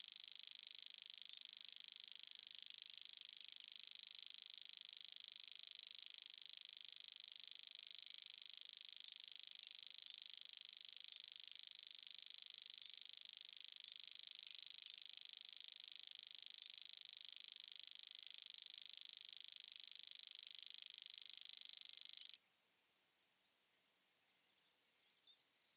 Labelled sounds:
Common Grasshopper Warbler (Locustella naevia)
- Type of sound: song